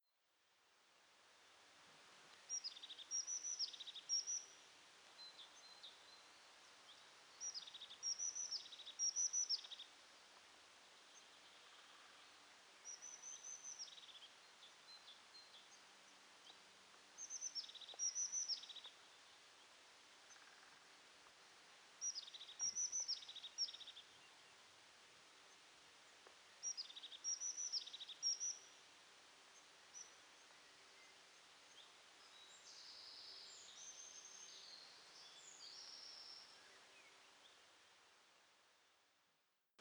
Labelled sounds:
European Crested Tit (Lophophanes cristatus)
- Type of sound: song
- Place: Emst, Epe, Gelderland, Netherlands
- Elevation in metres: 40
- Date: 2017-03-29 08:29